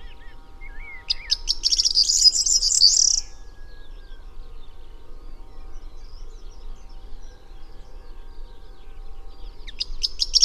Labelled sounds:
Corn Bunting (Emberiza calandra)
- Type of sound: song